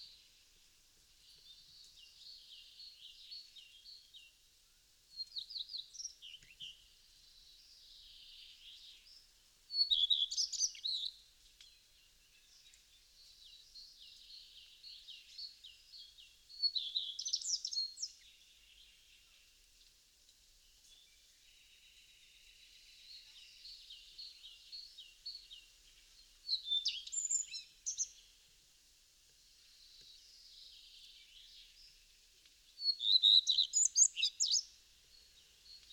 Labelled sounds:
Common Redstart (Phoenicurus phoenicurus)
- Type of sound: song